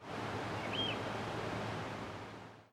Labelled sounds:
Eurasian Oystercatcher (Haematopus ostralegus)
- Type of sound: nocturnal flight call
- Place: Kisa Kulla (near Kisa), Kinda Municipality, Östergötlands län, Sweden
- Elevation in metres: 130
- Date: 2021-03-27 00:00